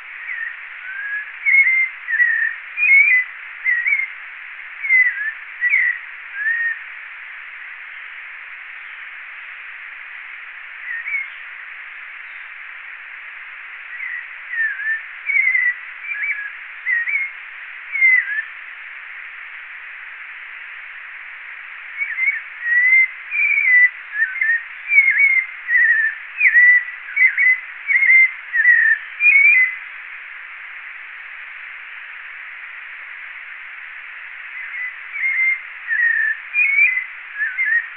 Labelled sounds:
White-necked Thrush (Turdus albicollis)
- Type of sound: song